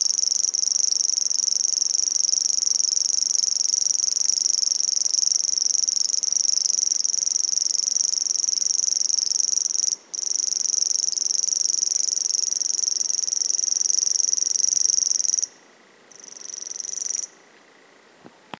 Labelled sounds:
Common Grasshopper Warbler (Locustella naevia)
- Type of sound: song